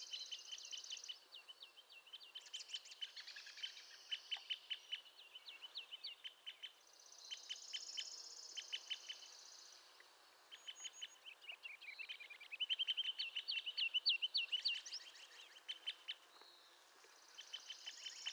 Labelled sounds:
Cassia Crossbill (Loxia sinesciuris)
- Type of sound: call